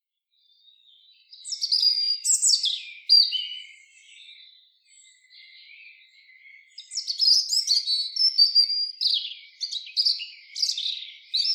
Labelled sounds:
European Robin (Erithacus rubecula)
- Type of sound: song
- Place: Essen-Werden, Ruhrgebiet, Nordrhein-Westfalen, Germany
- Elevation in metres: 110
- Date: 2016-06-05 04:55